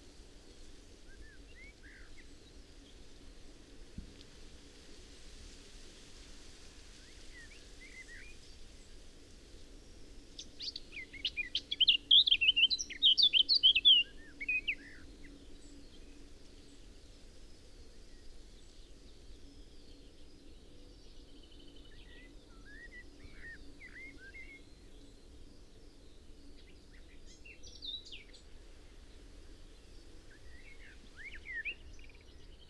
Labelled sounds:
Eurasian Blackcap (Sylvia atricapilla)
- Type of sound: song